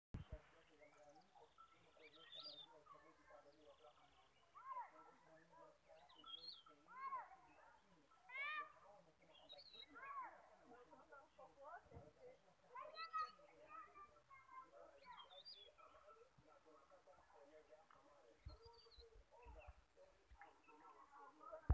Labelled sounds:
Southern Grosbeak-Canary (Crithagra buchanani)
- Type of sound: call
- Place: kwakilusu, oloitoktok, Kenya
- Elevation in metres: 1400
- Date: 2017-10-22 09:09
- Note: a single bird seen on top of a tree